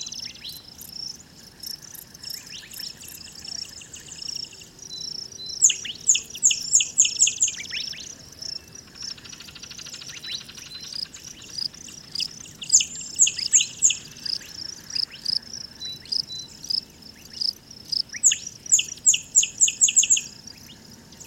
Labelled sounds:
Rufous-winged Sparrow (Peucaea carpalis)
- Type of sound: song